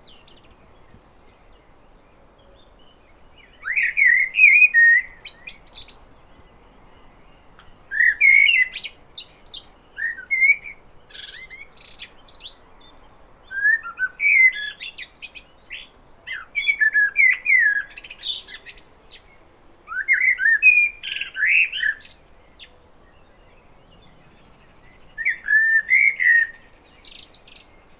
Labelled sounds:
Common Blackbird (Turdus merula)
- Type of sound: song